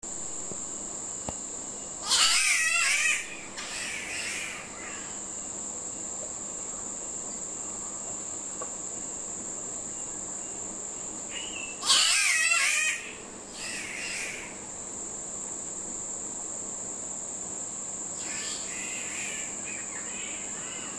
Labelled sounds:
Spotted Catbird (Ailuroedus maculosus)
- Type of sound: call
- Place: Cassowary House, Kuranda, Queensland, Australia
- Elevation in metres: 300
- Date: 2010-01-28 15:00
- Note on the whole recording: two birds, giving the squalling cat call and the zik contact cll